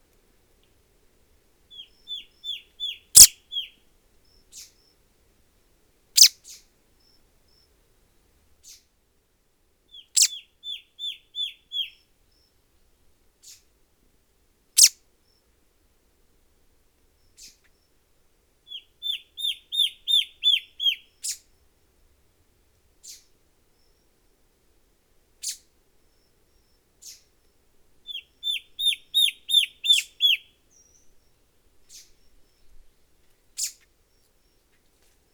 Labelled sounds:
Slender Antbird (Rhopornis ardesiacus)